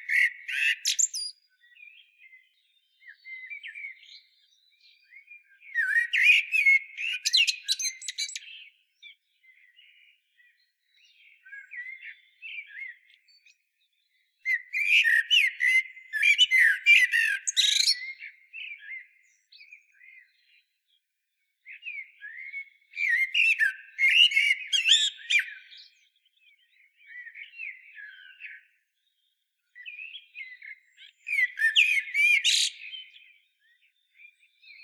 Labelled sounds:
Common Blackbird (Turdus merula)
- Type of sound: song